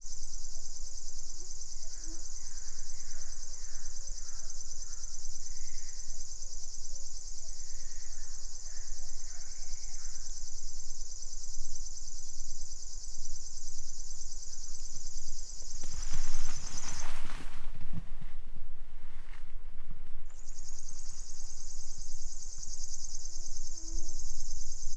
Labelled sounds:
River Warbler (Locustella fluviatilis)
- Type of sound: song
- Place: Vorpommern-Greifswald (near Bugewitz), Mecklenburg-Vorpommern, Germany
- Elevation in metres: 0
- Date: 2022-06-09 21:00